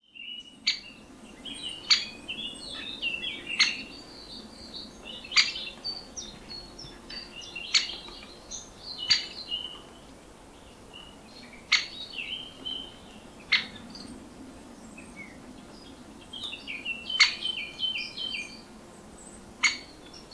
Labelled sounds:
Great Spotted Woodpecker (Dendrocopos major)
- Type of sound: call
- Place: Great Britain (near Newport), Newport, Wales, United Kingdom
- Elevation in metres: 10
- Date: 2021-04-14 12:20